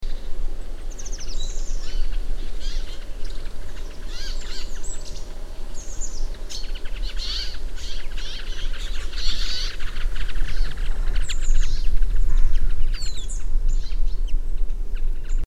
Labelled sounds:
Brambling (Fringilla montifringilla)
- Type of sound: call
- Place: Gotland, Gotlands län, Sweden
- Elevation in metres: 0
- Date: 2022-09-23 10:01
- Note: A flock of Bramblings